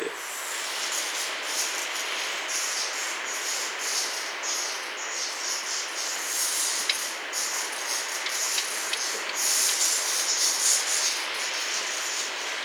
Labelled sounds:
Black Redstart (Phoenicurus ochruros)
- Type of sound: alarm call, begging call, call
- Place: Port-Vendres, Pyrénées-Orientales, Occitanie, France
- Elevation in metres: 40
- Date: 2018-05-20 06:00